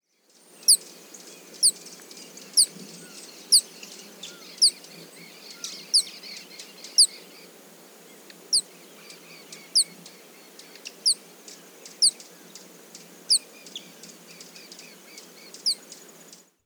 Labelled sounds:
Stripe-breasted Starthroat (Heliomaster squamosus)
- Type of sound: call
- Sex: male
- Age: adult
- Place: Poções, State of Bahia, Brazil
- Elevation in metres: 850
- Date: 2022-11-08 6:33